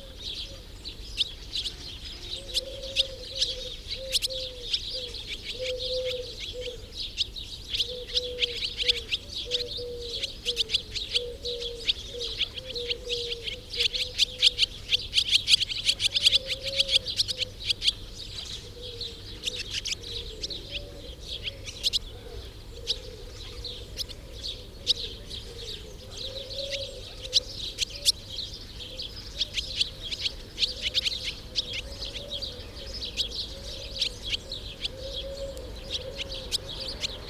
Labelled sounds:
Barn Swallow (Hirundo rustica)